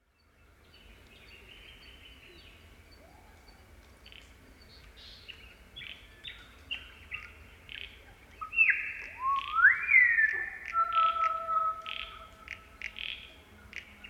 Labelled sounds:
Pied Currawong (Strepera graculina)
- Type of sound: song
- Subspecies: graculina
- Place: Kings Plains National Park, New South Wales, Australia
- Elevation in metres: 900
- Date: 2018-09-11 17:30
- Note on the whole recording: Interesting song variation